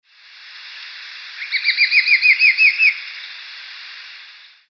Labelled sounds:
Green-backed Becard (Pachyramphus viridis)
- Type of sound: song
- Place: Acambuco, Tartagal, Salta, Argentina
- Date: 2005-07-01